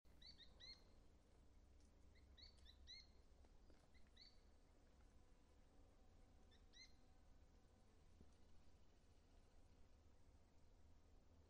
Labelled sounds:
Azara's Spinetail (Synallaxis azarae)
- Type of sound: call
- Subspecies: azarae
- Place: Corani Aqueduct Road, Cochabamba, Bolivia
- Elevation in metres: 2600
- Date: 2016-09-13 13:30